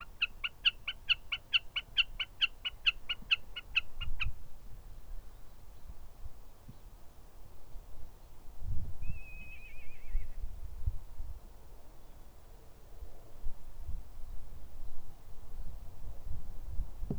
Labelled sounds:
Common Snipe (Gallinago gallinago)
- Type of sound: song
- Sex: male
- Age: adult
- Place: Pau Velho, Praia da Vitória, Azores, Portugal
- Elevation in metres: 440
- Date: 2024-03-01 16:59